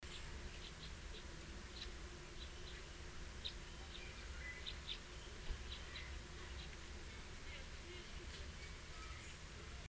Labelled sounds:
Red Crossbill (Loxia curvirostra)
- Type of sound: flight call
- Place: Warszawa (near Warsaw), Warszawa, Masovian Voivodeship, Poland
- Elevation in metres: 80
- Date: 2013-10-17 16:20
- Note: Based on Magnus S Robb work birds belong to C type but in this work was connected 2 different cohorts - Western Scotch Pine cohort - a,b,c and Scandinavian Spruce cohort marked with "C - d" so I name it along with work "Cd" and give the name "Scandinavian Spruce cohort"